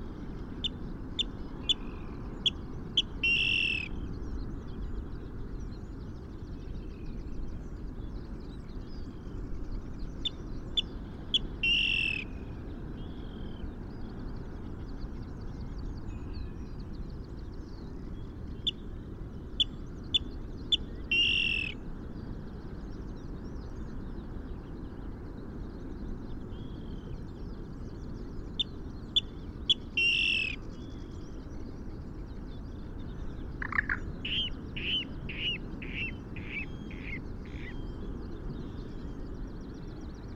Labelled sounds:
Water Rail (Rallus aquaticus)
- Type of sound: call